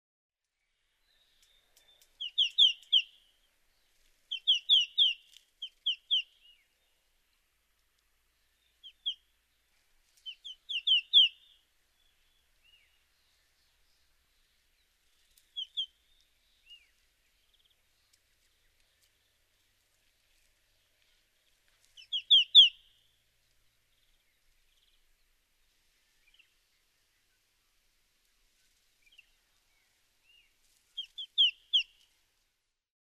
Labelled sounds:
Black-headed Honeyeater (Melithreptus affinis)
- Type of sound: call
- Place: Missionary Road, North Bruny, Tasmania, Australia
- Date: 2023-10-30 12:00